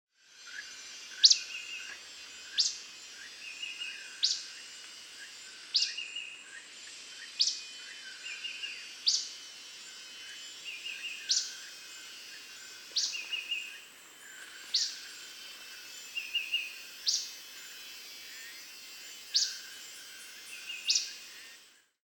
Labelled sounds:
Acadian Flycatcher (Empidonax virescens)
- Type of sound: call
- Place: Pipeline road, Panama
- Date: 2015-02-25 8:00